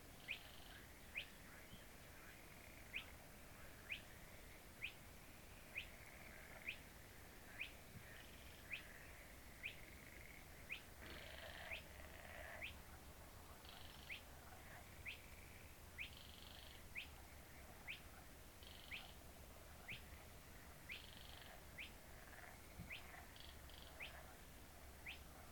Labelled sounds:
Spotted Crake (Porzana porzana)
- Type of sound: song